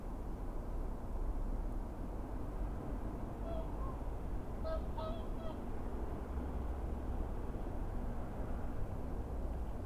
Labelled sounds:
Whooper Swan (Cygnus cygnus)
- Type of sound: nocturnal flight call
- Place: Great Britain (near Huddersfield), West Yorkshire, England, United Kingdom
- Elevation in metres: 150
- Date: 2022-03-19 00:03